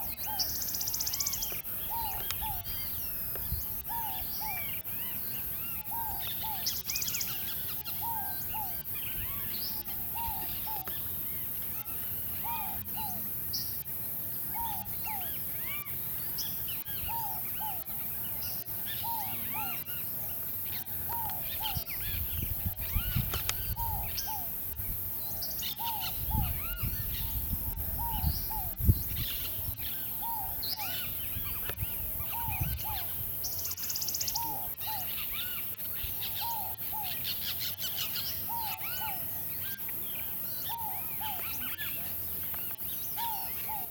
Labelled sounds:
Eastern Meadowlark (Sturnella magna)
- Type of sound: song
- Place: El Transito, San Miguel, El Salvador
- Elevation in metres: 30
- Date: 2017-07-16 10:00